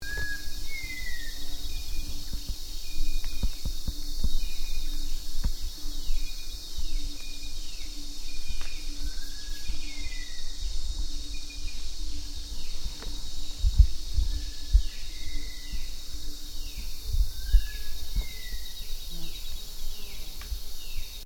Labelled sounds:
Fire-crested Alethe (Alethe castanea)
- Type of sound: song
- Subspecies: castanea
- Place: American University of Central Africa (AUCA), Equatorial Guinea
- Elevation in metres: 650
- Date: 2016-01-12 10:30